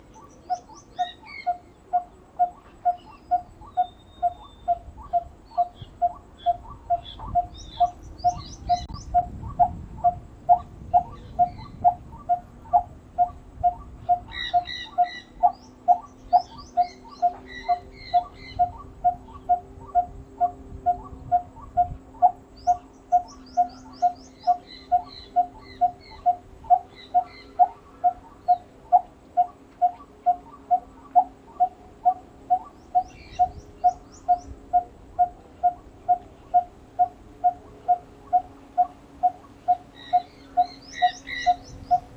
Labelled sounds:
Coppersmith Barbet (Psilopogon haemacephalus)
- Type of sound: song
- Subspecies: indicus
- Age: adult
- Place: Ko Kret (near Tambon Ko Kret), Amphoe Pak Kret, Chang Wat Nonthaburi, Thailand
- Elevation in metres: 0
- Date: 2023-12-22 15:22